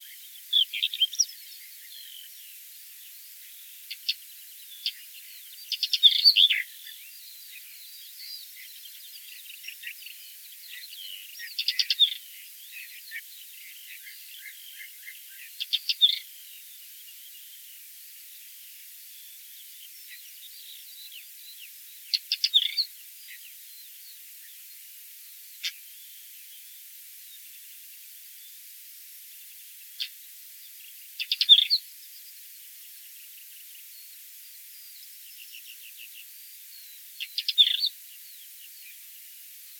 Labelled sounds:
Pied Wheatear (Oenanthe pleschanka)
- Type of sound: call, song
- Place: Somova, Comuna Somova, Județul Tulcea, Romania
- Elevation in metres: 110
- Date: 2014-06-23 06:00